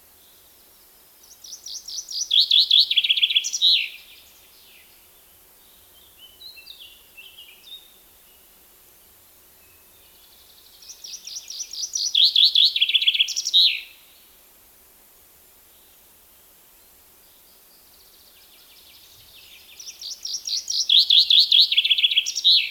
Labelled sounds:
Common Chaffinch (Fringilla coelebs)
- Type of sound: song